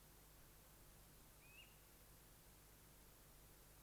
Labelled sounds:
Common Ringed Plover (Charadrius hiaticula)
- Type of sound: nocturnal flight call
- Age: adult
- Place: Rùm, Highland Council, Scotland, United Kingdom
- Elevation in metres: 10
- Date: 2021-04-25 00:50